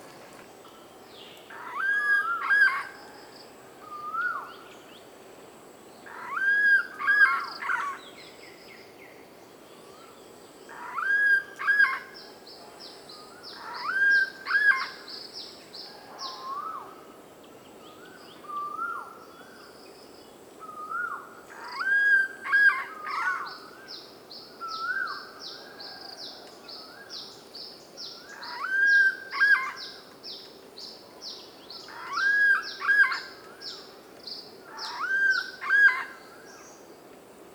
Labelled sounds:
Stork-billed Kingfisher (Pelargopsis capensis)
- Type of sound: song
- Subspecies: burmanica
- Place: Bang Kachao, Samut Prakan, Thailand
- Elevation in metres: 0
- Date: 2016-02-24 10:47